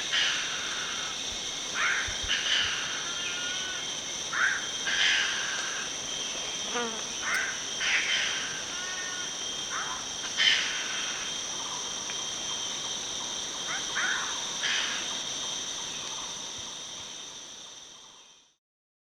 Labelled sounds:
Bornean Bristlehead (Pityriasis gymnocephala)